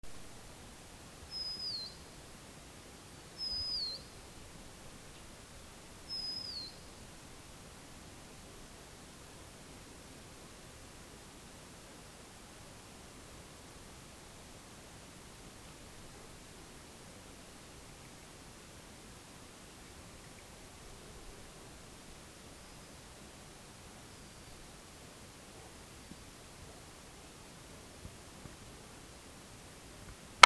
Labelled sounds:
Band-winged Nightjar (Systellura longirostris)
- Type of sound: song
- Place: Sotaquirá, Boyacá, Colombia
- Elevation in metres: 3380
- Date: 2015-02-05 18:20